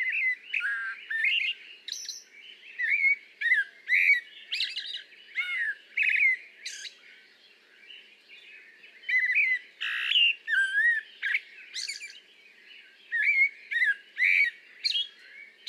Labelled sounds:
Rufous-backed Thrush (Turdus rufopalliatus)
- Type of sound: song